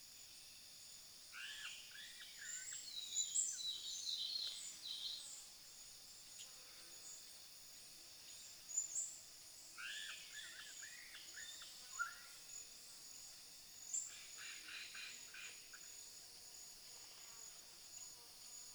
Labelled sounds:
Slaty Cuckooshrike (Coracina schistacea)
- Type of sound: call